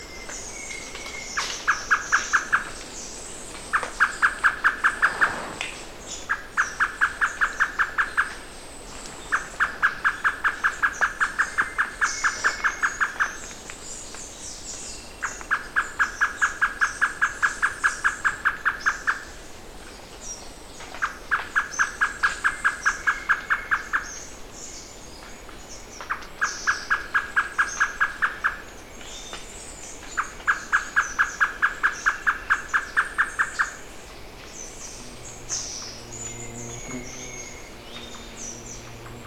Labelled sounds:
Blackish Tapaculo (Scytalopus latrans)
- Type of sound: call, song
- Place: San Isidro lodge, Napo, Ecuador
- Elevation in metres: 1800
- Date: 2006-02-21 08:00
- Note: ID certainty 100%. (Archiv. tape 194 side A track 23 seq. A)